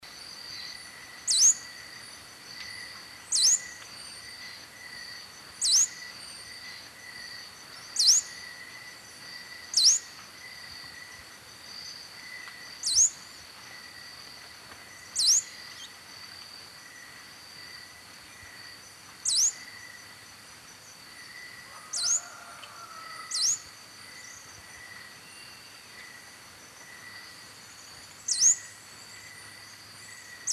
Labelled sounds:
Swallow-tailed Hummingbird (Eupetomena macroura)
- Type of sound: dawn song
- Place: CEPLAC Una, Una, Bahia, Brazil
- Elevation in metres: 80
- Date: 2008-06-19 5:40
- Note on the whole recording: DCB 619-2